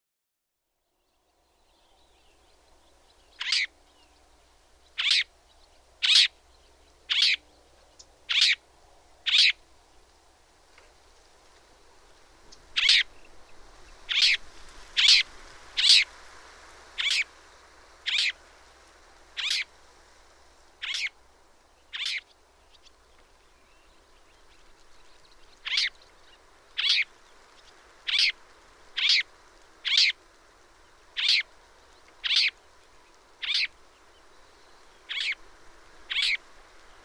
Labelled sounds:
Lesser Grey Shrike (Lanius minor)
- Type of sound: song and call
- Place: Kurty-Kanshengel road, Kazakhstan
- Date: 2023-05-24 14:00